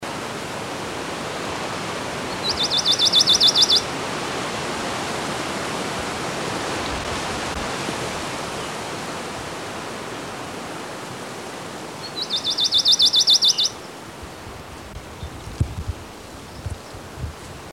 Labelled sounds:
Kauai Amakihi (Chlorodrepanis stejnegeri)
- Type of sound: song
- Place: Alaka'i Swamp trail, Kaua'i, Hawaii, United States
- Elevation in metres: 1220
- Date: 2007-03-22 09:10
- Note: Natural song from about 7m up in Ohi'a within forest